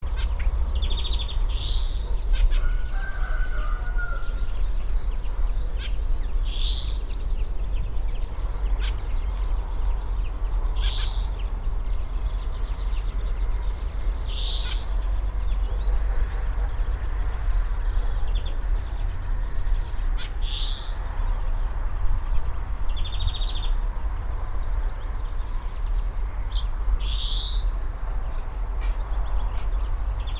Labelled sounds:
European Greenfinch (Chloris chloris)
- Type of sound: call, flight call, song, call-song
- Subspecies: chloris
- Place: Aeroport (near Cheboksary), Gorod Cheboksary, Chuvashia, Russian Federation
- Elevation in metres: 170
- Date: 2018-04-16 09:00